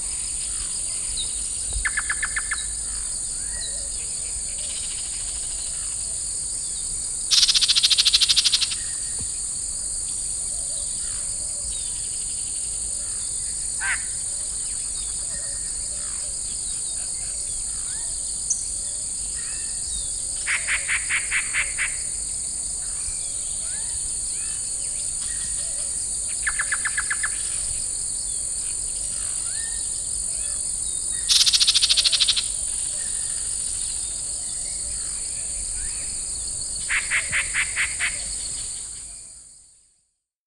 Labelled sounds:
Yellow-breasted Chat (Icteria virens)
- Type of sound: song